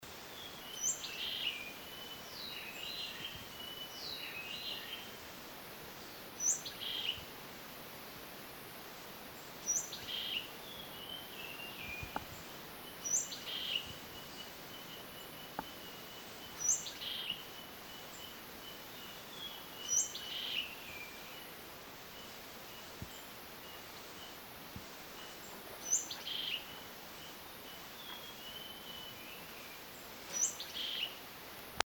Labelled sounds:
Olive-backed Euphonia (Euphonia gouldi)
- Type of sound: song
- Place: Rio Bravo Research Area, Orange Walk Dist., Belize
- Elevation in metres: 100
- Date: 1994-03-05
- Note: Song from unseen bird